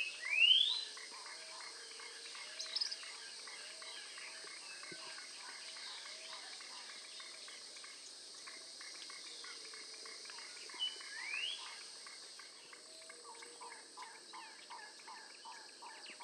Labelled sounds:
Common Ground Dove (Columbina passerina)
- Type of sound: song